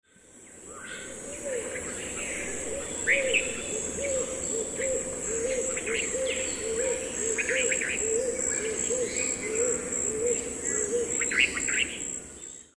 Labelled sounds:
Crimson-crowned Fruit Dove (Ptilinopus porphyraceus)
- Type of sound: song
- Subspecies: fasciatus
- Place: Upolu, Vailima, Villa Vailima, Western Samoa
- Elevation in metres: 190
- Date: 2012-07-13 14:25
- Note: Bird singing in top strata on edge of secondary forest. Recording equipment: Telinga pro 7 stereo dat mic, Sounddevices 702